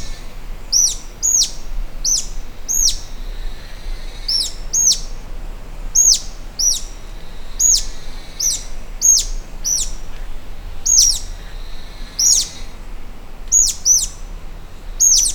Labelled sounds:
Grey-bellied Spinetail (Synallaxis cinerascens)